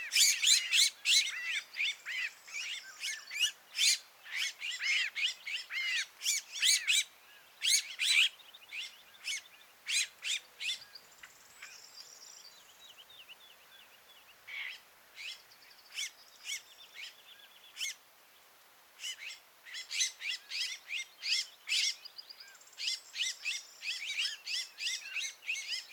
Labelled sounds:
Iberian Magpie (Cyanopica cooki)